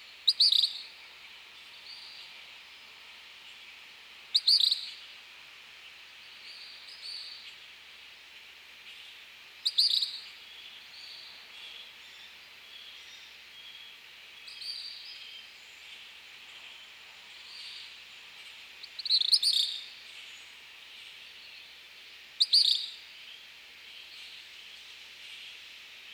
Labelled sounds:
Grey Kingbird (Tyrannus dominicensis)